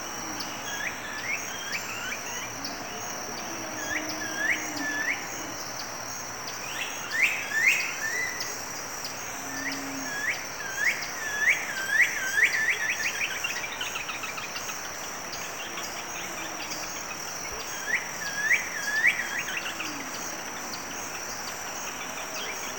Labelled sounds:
Northern Barred Woodcreeper (Dendrocolaptes sanctithomae)
- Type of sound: song